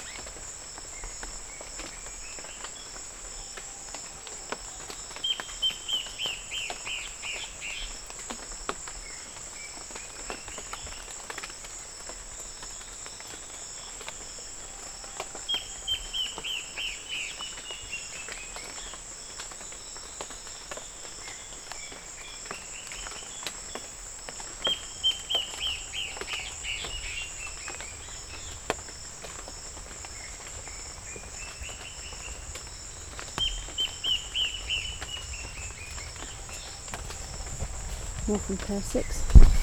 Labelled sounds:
Peruvian Warbling Antbird (Hypocnemis peruviana)
- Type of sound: song